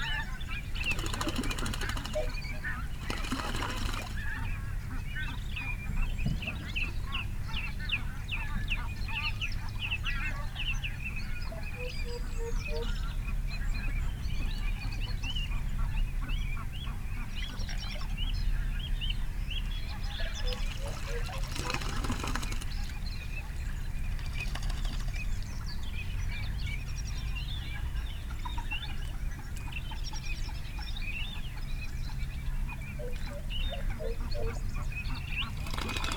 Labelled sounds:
Song Thrush (Turdus philomelos)
- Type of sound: song